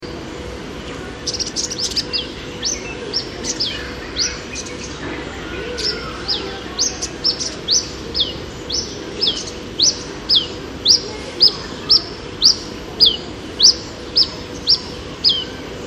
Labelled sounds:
Brown-throated Sunbird (Anthreptes malacensis)
- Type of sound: song
- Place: Singapore Botanic Gardens, Singapore
- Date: 2009-06-26